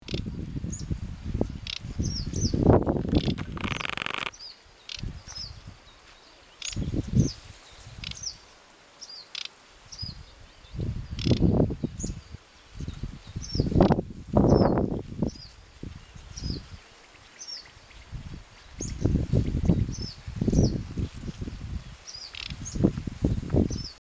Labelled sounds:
Western Yellow Wagtail (Motacilla flava)
- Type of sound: song
- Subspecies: flava
- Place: Toky, Pidvolochys'kyi district, Ternopil's'ka oblast, Ukraine
- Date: 2017-06-18 11:11